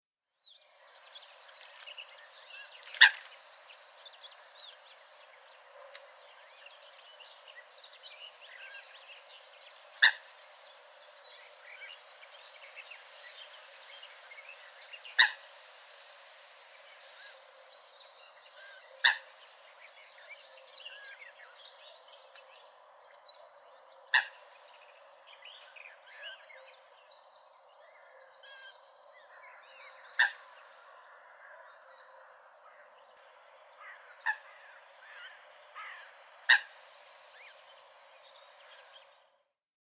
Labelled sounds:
Eurasian Coot (Fulica atra)